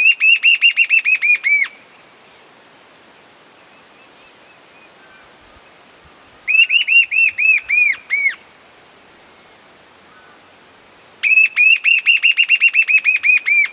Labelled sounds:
Narrow-billed Woodcreeper (Lepidocolaptes angustirostris)
- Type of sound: song